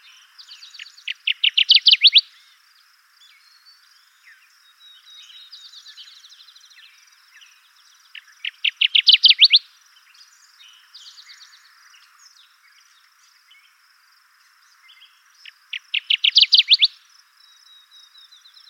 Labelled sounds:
Kirtland's Warbler (Setophaga kirtlandii)
- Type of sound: song
- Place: Rome (appox location), Adams County, Wisconsin, United States
- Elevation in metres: 300
- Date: 2016-06-18 08:30